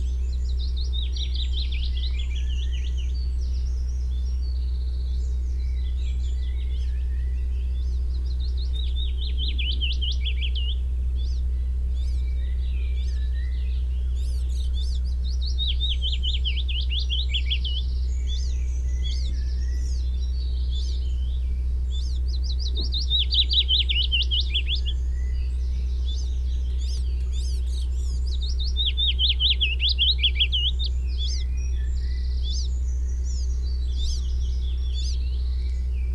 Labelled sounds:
Willow Warbler (Phylloscopus trochilus)
- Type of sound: song